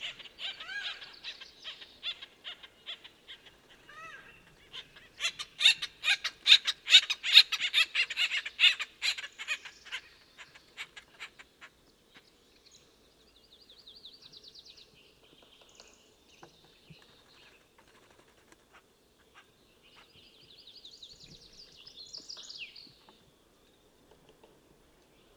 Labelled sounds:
Acorn Woodpecker (Melanerpes formicivorus)